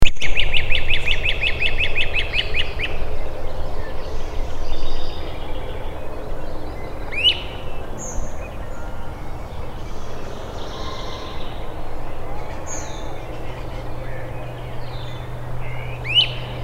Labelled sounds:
Great Crested Flycatcher (Myiarchus crinitus)
- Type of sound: call
- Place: Tamarack Ranch SWA, E Sector, Logan County, Colorado, United States
- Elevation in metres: 1100
- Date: 2016-06-01 06:07
- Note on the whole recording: 'Wheep' calls and other 'angry' calls from bird moving through canopy of riparian and gallery forest along Platte River. Signal amplified several dB